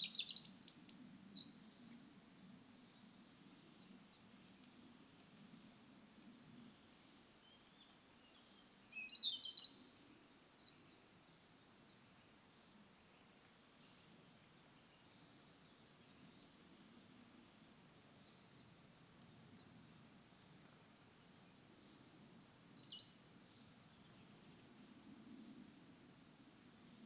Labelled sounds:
European Robin (Erithacus rubecula)
- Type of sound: song